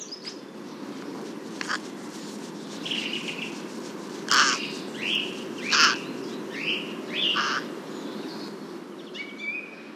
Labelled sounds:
Rook (Corvus frugilegus)
- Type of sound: flight call
- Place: Savigny-sur-Orge, Essonne, Île-de-France, France
- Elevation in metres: 90
- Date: 2004-02-14 09:44